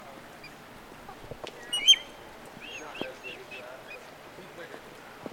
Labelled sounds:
Western Osprey (Pandion haliaetus)
- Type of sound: call
- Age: nestling
- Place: Flamingo Marina, Everglades National Park, United States
- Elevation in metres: 0
- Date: 2023-03-29 13:00